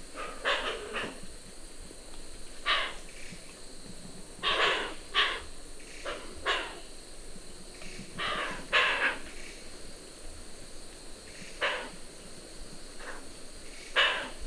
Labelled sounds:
Hoatzin (Opisthocomus hoazin)
- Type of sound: call